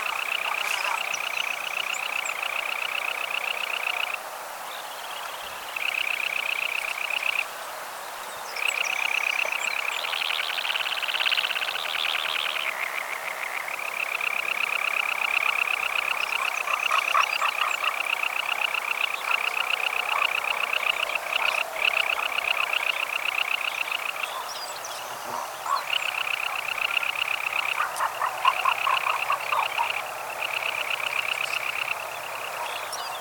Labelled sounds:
Semipalmated Sandpiper (Calidris pusilla)
- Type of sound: flight call